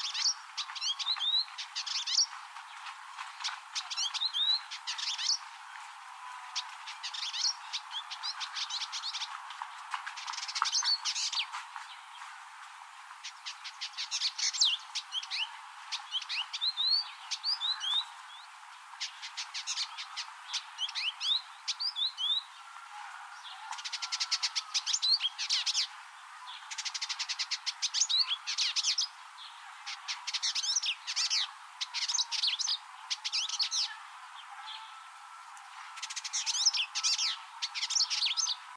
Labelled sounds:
Village Indigobird (Vidua chalybeata)